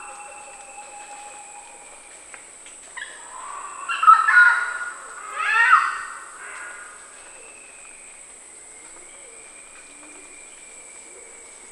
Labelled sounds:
Orange-footed Scrubfowl (Megapodius reinwardt)
- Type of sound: song